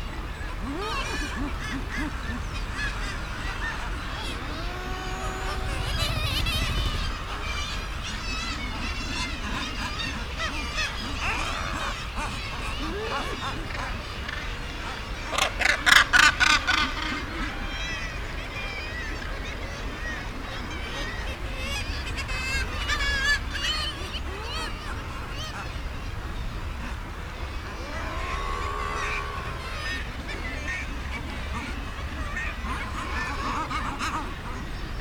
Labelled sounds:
Common Murre (Uria aalge)
- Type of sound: call